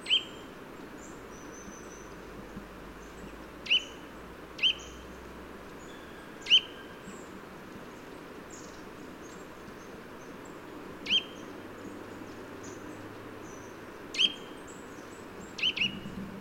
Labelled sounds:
Eurasian Nuthatch (Sitta europaea)
- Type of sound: song